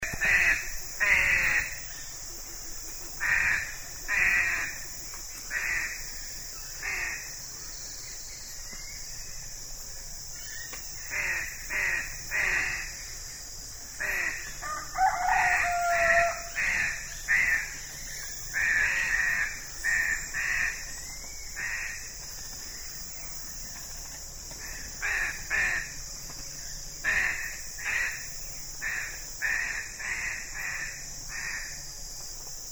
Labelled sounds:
Slender-billed Crow (Corvus enca)
- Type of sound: call
- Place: north-east of Kawalu, Peleng (site 2), Indonesia
- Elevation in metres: 50
- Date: 2011-06-26 06:55
- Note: Several birds. Note that taxa presently included in Corvus enca probably represent at least 4-5 species